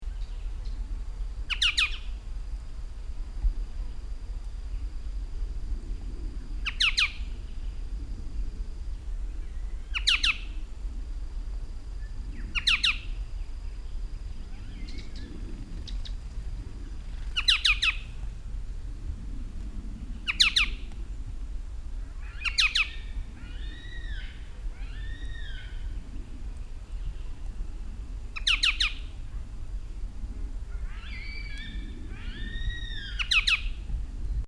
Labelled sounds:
White-cheeked Honeyeater (Phylidonyris niger)
- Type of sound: song
- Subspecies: niger
- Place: Mogo Creek, Yengo National Park, New South Wales, Australia
- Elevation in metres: 240